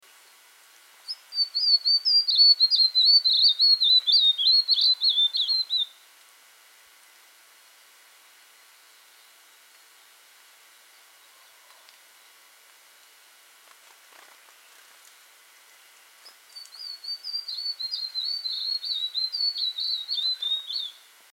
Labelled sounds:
Turquoise Flycatcher (Eumyias panayensis)
- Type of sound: song
- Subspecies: nigrimentalis
- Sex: male
- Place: Luzon; Mt. Polis, Philippines
- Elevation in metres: 1900
- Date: 2010-04-12
- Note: Same bird as XC269991